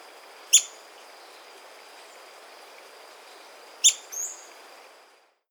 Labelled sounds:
Montane Foliage-gleaner (Anabacerthia striaticollis)
- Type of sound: call
- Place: Ukuku Rural Lodge, Juntas, Ibague, Tolima, Colombia @ (4.5585, -75.3275), Colombia
- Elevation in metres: 1900
- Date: 2020-02-17 17:00
- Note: same ind. as XC530780